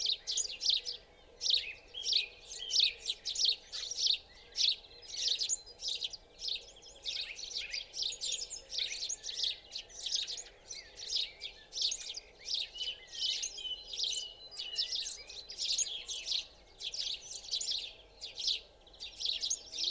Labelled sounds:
House Sparrow (Passer domesticus)
- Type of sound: call
- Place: Ryedale District (near Helperthorpe), North Yorkshire, England, United Kingdom
- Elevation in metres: 80
- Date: 2013-05-07 04:59